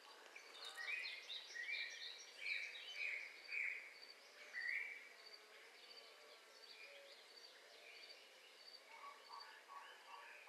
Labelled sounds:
Elegant Trogon (Trogon elegans)
- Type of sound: song